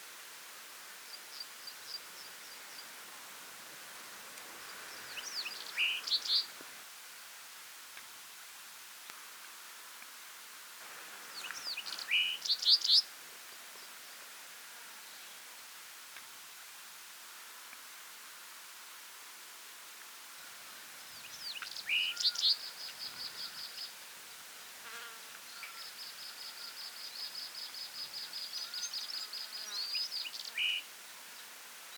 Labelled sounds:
Brimstone Canary (Crithagra sulphurata)